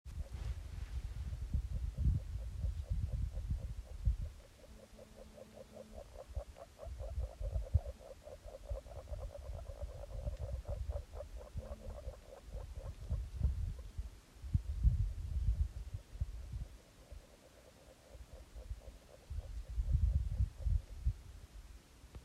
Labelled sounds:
Agile Frog (Rana dalmatina)
- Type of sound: advertisement call
- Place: Horní Stropnice, České Budějovice District, South Bohemian Region, Czech Republic
- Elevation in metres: 550
- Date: 2024-03-05 02:12